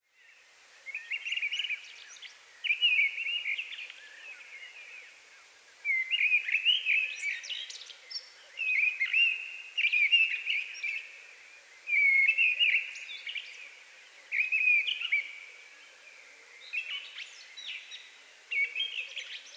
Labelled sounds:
Mistle Thrush (Turdus viscivorus)
- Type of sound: song
- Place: Puhatu, Alutaguse Rural Municipality, Ida-Viru County, Estonia
- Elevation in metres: 40
- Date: 2023-04-29 05:00